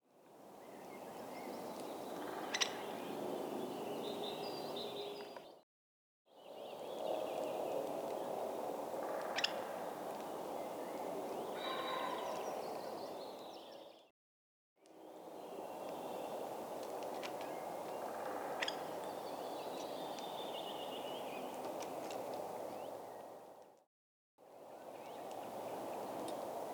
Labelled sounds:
Great Spotted Woodpecker (Dendrocopos major)
- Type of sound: call
- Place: Tychy, Tychy, śląskie, Poland
- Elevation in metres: 240
- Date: 2021-04-28 18:15